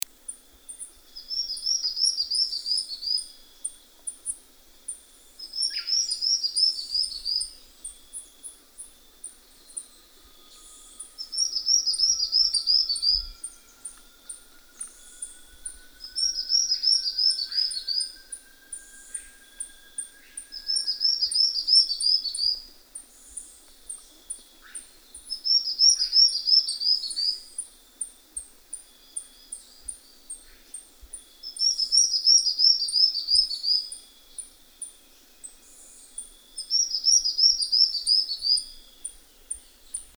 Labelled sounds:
White-bibbed Antbird (Myrmoderus loricatus)
- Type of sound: song
- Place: Itatiaia National Park - Três Picos trail, Brazil
- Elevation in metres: 1300
- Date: 2017-05-16 09:00